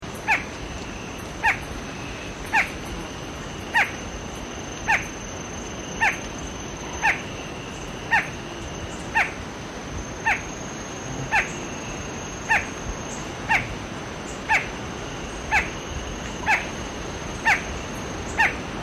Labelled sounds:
Barred Forest Falcon (Micrastur ruficollis)
- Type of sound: aberrant, song
- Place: Serranías Beu & Chepete, Pilón Lajas Biosphere R., La Paz, Bolivia
- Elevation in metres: 750
- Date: 1998-09-17 17:45
- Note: After playback of song. At 1400 m